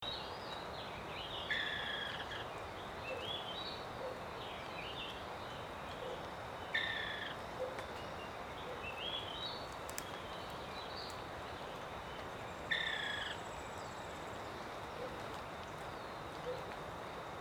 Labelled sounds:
Collared Trogon (Trogon collaris)
- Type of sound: call
- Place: Reserva Manguala Limona (El Romeral), Colombia
- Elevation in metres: 2200
- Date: 2017-10-03 07:00
- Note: Hembra forrajeando, levantaba la cola al vocalizar, capturo algunos insectos